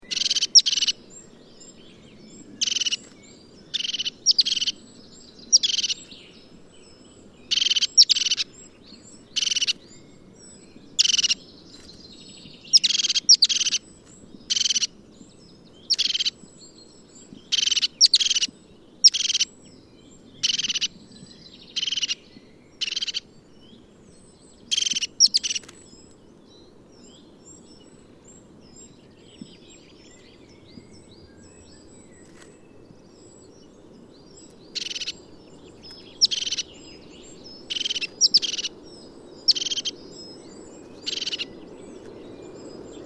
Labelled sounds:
European Crested Tit (Lophophanes cristatus)
- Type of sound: song
- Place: Rasos de Peguera, Bergueda, Catalunya, Spain
- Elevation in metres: 1900
- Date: 2015-05-25 10:49
- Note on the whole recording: same bird as xc246413